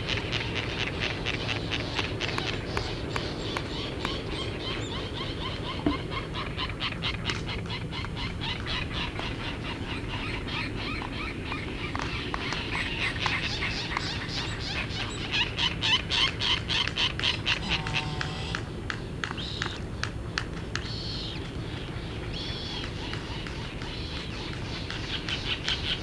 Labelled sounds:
White Tern (Gygis alba)
- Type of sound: call